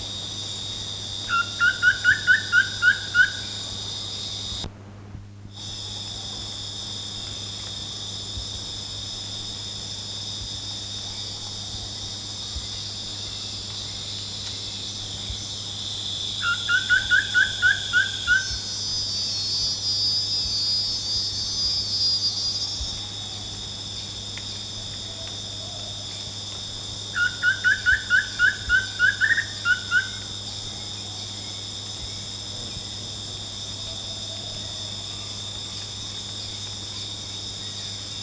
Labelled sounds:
Wing-barred Piprites (Piprites chloris)
- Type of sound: song
- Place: Cocha Cashu Biological Station, Manu National Park, Peru
- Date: 2001-09-23